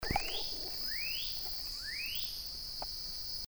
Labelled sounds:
Yellow-throated Whistler (Pachycephala macrorhyncha)
- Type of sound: call
- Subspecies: pelengensis
- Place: Kokolomboi site 1 above village, Indonesia
- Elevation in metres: 700
- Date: 2011-06-28 07:15
- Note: typical three note call heard regulalry in the forest